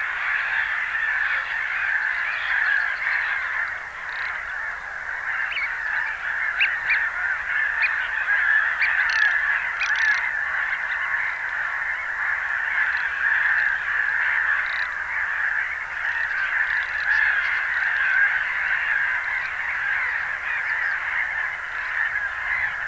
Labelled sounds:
Garganey (Spatula querquedula)